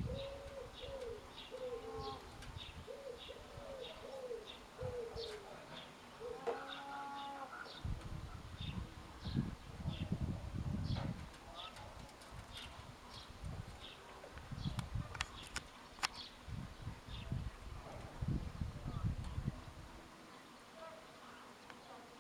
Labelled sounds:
Common Wood Pigeon (Columba palumbus)
- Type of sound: song